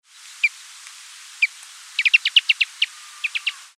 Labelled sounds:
Rufous-banded Miner (Geositta rufipennis)
- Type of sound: song
- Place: Farallones, Region Metropolitana, Chile
- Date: 2004-01-26